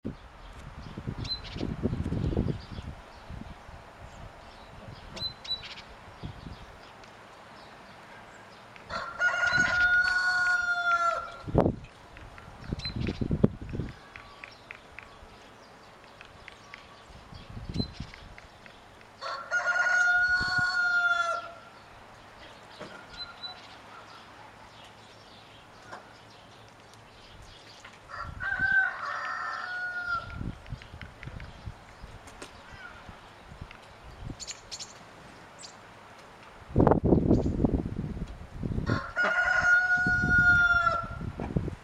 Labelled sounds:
Great Tit (Parus major)
- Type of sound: subsong
- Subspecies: major
- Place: Toky, Pidvolochys'kyi district, Ternopil's'ka oblast, Ukraine
- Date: 2020-01-13 15:19